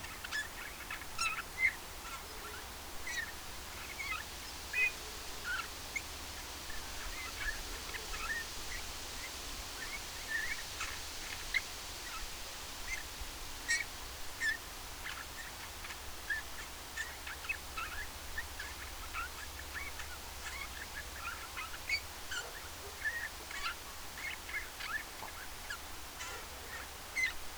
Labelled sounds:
Eurasian Bullfinch (Pyrrhula pyrrhula)